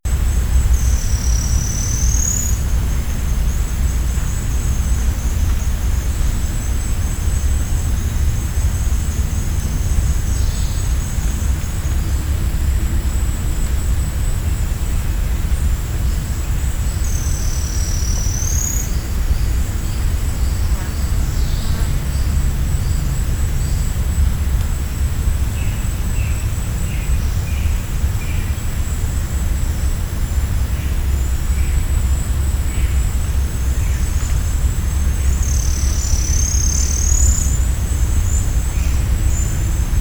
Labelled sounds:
Golden-crowned Spadebill (Platyrinchus coronatus)
- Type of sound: song
- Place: Plantation Road, Panama Province, Panama
- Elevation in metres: 170
- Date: 2017-12-23 08:37
- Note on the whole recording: Five songs, uncut. Probably the same bird as in XC397530. Normalized to -15 dB